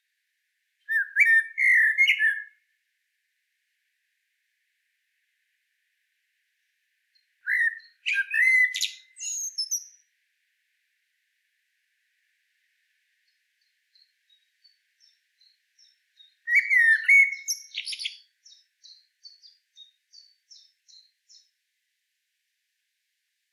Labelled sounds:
Common Blackbird (Turdus merula)
- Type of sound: song